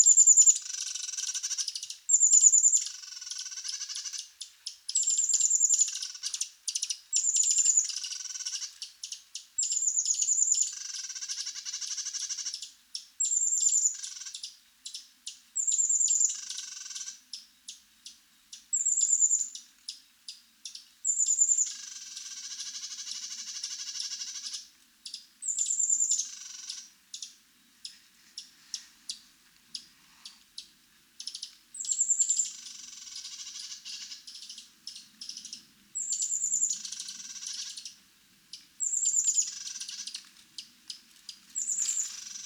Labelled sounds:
Bridled Titmouse (Baeolophus wollweberi)
- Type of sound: call